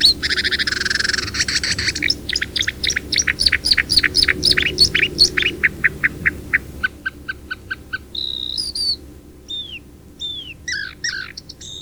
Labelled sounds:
Marsh Warbler (Acrocephalus palustris)